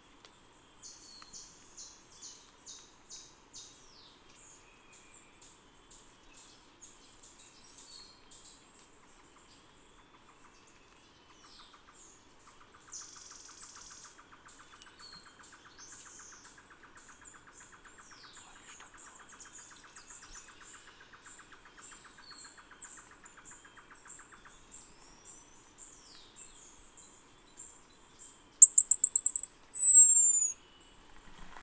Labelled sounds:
Green-and-black Fruiteater (Pipreola riefferii)
- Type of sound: song